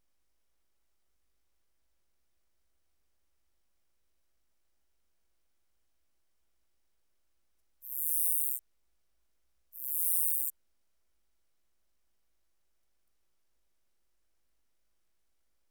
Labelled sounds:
Rough Saddle Bush-cricket (Uromenus rugosicollis)
- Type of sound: calling song